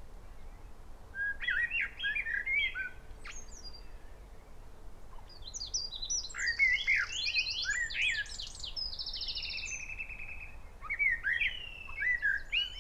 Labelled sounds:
Common Blackbird (Turdus merula)
- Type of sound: song